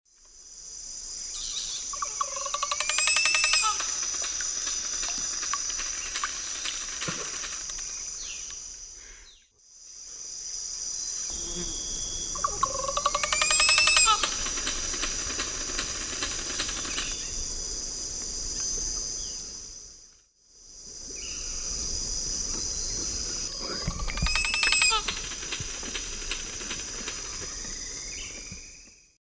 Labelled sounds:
Crested Oropendola (Psarocolius decumanus)
- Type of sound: song
- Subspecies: decumanus
- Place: Orellana: 'Yuturi Lodge', s-bank Río Napo, Ecuador
- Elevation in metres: 220